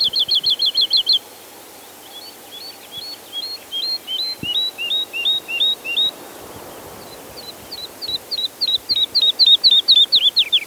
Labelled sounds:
Woodlark (Lullula arborea)
- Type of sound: song